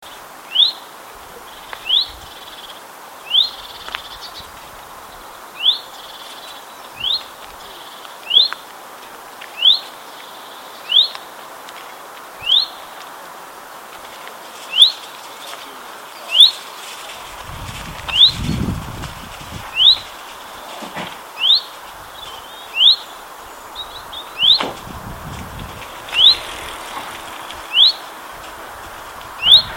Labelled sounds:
Common Chaffinch (Fringilla coelebs)
- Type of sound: call
- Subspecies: gengleri
- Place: Wanstead Park, Greater London, United Kingdom
- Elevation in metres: 15
- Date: 2009-04-06 18:30